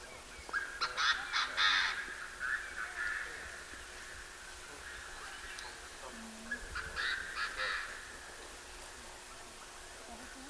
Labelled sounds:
Chinese Francolin (Francolinus pintadeanus)
- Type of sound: call
- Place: Tmat Boey, Preah Vihear Province, Cambodia
- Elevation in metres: 70
- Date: 2015-02-09 07:30